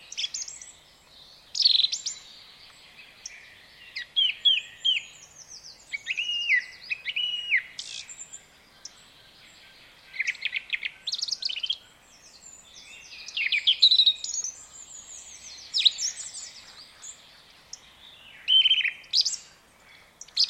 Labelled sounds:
Song Thrush (Turdus philomelos)
- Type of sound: song